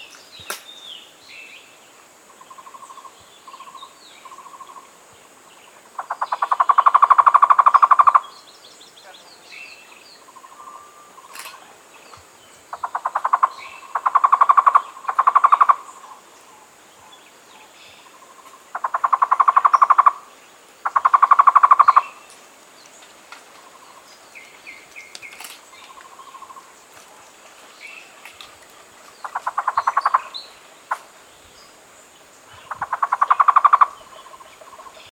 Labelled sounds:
Cuban Trogon (Priotelus temnurus)
- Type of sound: song
- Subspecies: temnurus
- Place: Soplillar, Matanzas, Cuba
- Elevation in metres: 10
- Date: 2015-04-12